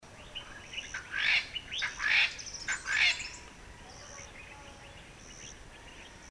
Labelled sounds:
Double-spurred Spurfowl (Pternistis bicalcaratus)
- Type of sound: song
- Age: adult
- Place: Coagri, Quinhámel, Biombo, Guinea-Bissau
- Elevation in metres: 10
- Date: 2019-03-09 07:00